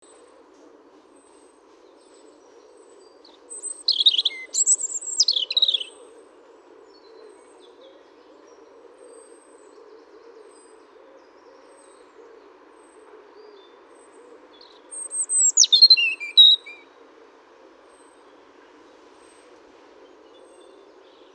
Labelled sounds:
European Robin (Erithacus rubecula)
- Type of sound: song
- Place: Paris, Paris, Île-de-France, France
- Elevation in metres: 50
- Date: 2013-06-14 07:30